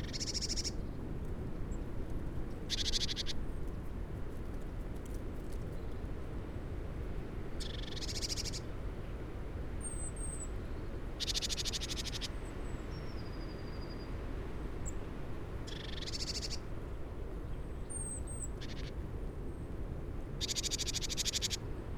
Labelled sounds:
Eurasian Blue Tit (Cyanistes caeruleus)
- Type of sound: call